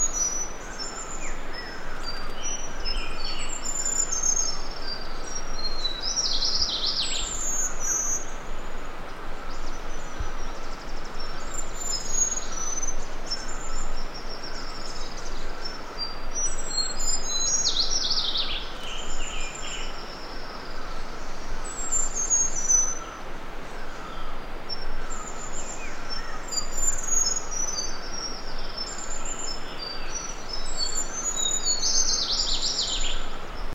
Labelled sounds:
Small Niltava (Niltava macgrigoriae)
- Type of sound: song